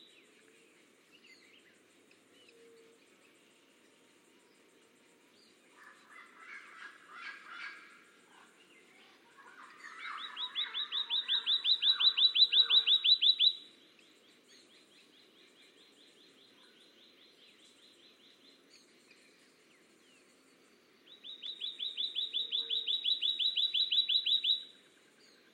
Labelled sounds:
Scrub Greenlet (Hylophilus flavipes)
- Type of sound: song